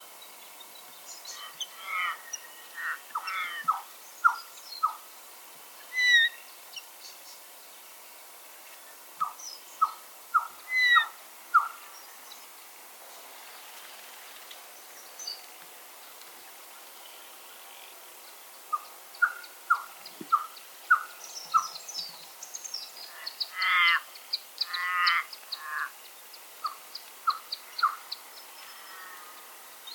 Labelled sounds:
Yellow-throated Honeyeater (Nesoptilotis flavicollis)
- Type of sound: song
- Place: Risdon, City of Clarence, Tasmania, Australia
- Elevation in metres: 70
- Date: 2022-08-26 13:00